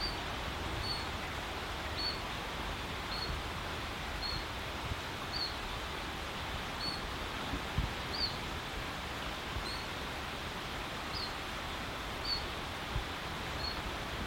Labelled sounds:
Common Chiffchaff (Phylloscopus collybita)
- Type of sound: call
- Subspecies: tristis
- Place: Hopeman, Moray, United Kingdom
- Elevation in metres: 50
- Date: 2019-11-08 11:00